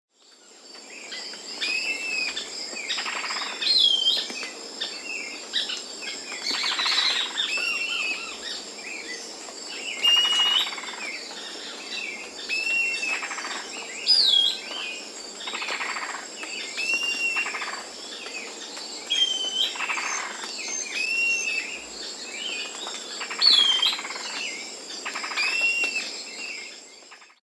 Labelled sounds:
Rusty-margined Flycatcher (Myiozetetes cayanensis)
- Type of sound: dawn song
- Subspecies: hellmayri
- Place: Esmeraldas: Playa de Oro, village and vicinity, Río Santiago, Ecuador
- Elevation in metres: 60
- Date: 1997-12-04